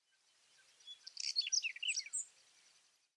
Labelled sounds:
Whinchat (Saxicola rubetra)
- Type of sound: song
- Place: Lawki Swamp, Biebrza NP, Gm. Trzcianne, moniecki, podlaskie, Poland
- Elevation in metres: 100
- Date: 2020-06-29 04:15
- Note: swamp, automatic recorder